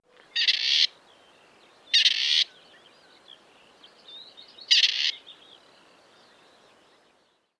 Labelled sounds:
Grey Partridge (Perdix perdix)
- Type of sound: song
- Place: Haeska, Haapsalu City, Lääne maakond, Estonia
- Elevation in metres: 0
- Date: 2021-05-18 09:00